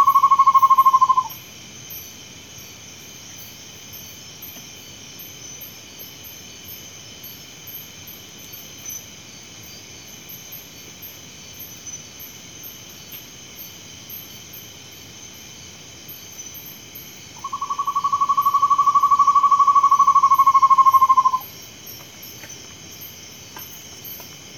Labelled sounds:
Foothill Screech Owl (Megascops roraimae)
- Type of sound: song